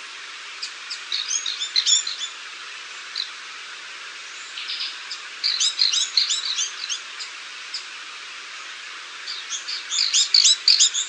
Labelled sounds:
Crested Ant Tanager (Habia cristata)
- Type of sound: song